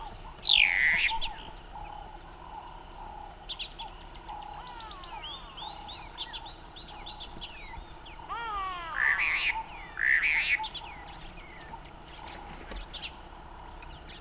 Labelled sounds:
Retz's Helmetshrike (Prionops retzii)
- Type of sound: call
- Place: Kruger NP, South Africa
- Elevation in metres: 280
- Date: 2014-04-10 15:30